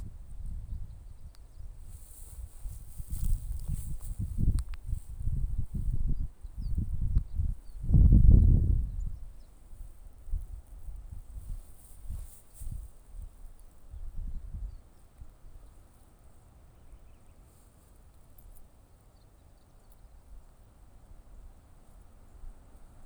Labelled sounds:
Horned Lark (Eremophila alpestris)
- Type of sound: flight call, song
- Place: Franklinton, Franklin County, North Carolina, United States
- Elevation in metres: 120
- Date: 2024-03-10 12:00